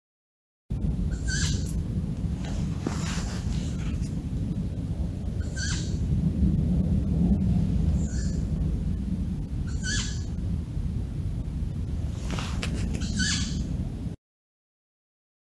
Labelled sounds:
Tawny Owl (Strix aluco)
- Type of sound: begging call, call
- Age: nestling
- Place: Verrewinkel (near Ukkel), Brussel, Belgium
- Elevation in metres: 100
- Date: 2023-05-24 23:00